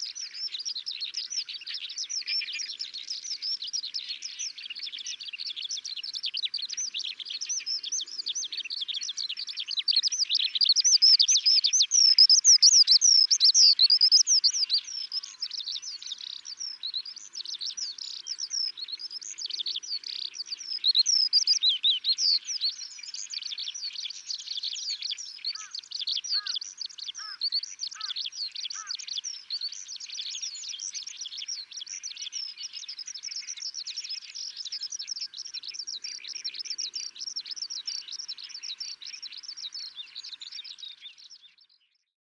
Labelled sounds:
Eurasian Skylark (Alauda arvensis)